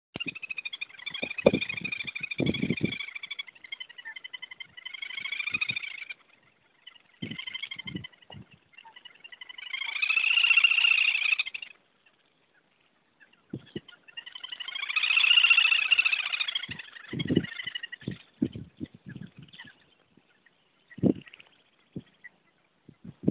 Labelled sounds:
Little Grebe (Tachybaptus ruficollis)
- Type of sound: call
- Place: saldi pond amreli gujarat, India
- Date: 2011-08-04